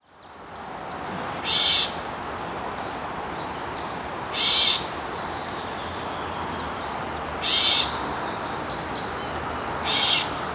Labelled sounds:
Grey Catbird (Dumetella carolinensis)
- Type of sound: call
- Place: Old St Vrain Rd, Boulder Cty, CO, United States
- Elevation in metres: 1700
- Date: 2023-08-05 9:26
- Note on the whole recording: cat call from dense vegitation